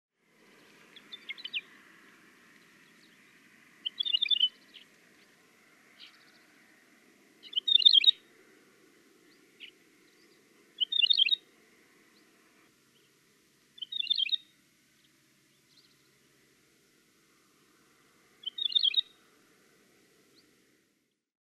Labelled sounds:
Large-billed Lark (Galerida magnirostris)
- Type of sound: song
- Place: NE of Calvinia, Northern Cape, South Africa
- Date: 2017-09-20 07:30